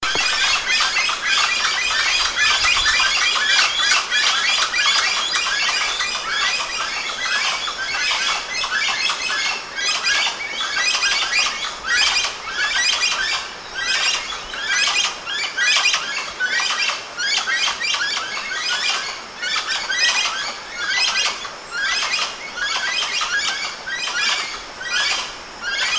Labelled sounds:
Grey-headed Chachalaca (Ortalis cinereiceps)
- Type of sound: call
- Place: Anton Valley, Antón, Cocle, Panama
- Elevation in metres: 650
- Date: 2014-07-28 08:30